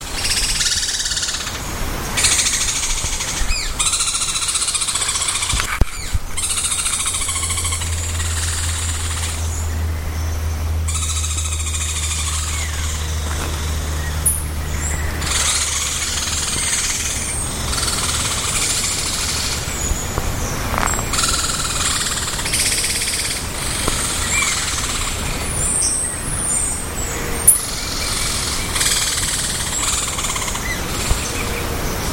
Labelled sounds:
East Amazonian Fire-eye (Pyriglena leuconota)
- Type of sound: call
- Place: Brazil Timbaúba, Pernambuco, Brazil
- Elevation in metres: 440
- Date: 2012-04-21 07:33